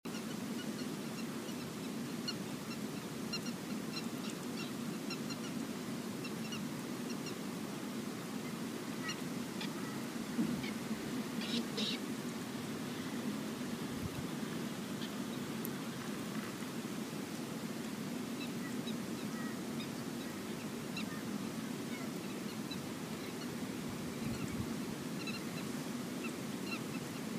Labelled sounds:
Black-tailed Godwit (Limosa limosa)
- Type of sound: flight call
- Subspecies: melanuroides
- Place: Broome Bird Observatory, Western Australia, Australia
- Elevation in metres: 20
- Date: 2015-04-16 17:03
- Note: Departing flock of Black-tailed Godwits with 11 Asian Dowitchers (0:10 and 0:11)